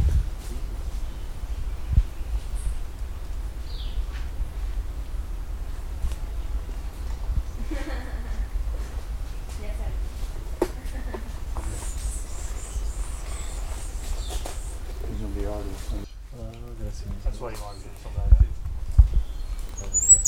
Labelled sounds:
Black-billed Nightingale-Thrush (Catharus gracilirostris)
- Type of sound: song